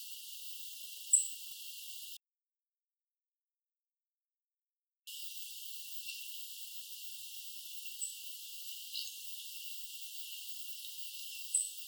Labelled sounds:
Song Thrush (Turdus philomelos)
- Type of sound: call